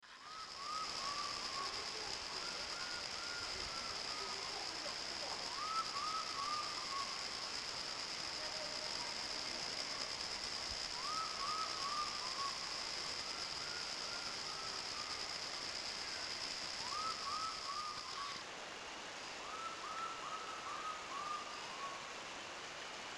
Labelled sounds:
Rufous-bellied Nighthawk (Lurocalis rufiventris)
- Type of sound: song
- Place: Bosque Berlín, Bagua Grande, Utcubamba, Amazonas Region, Peru
- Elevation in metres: 2100
- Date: 2008-05-07 06:30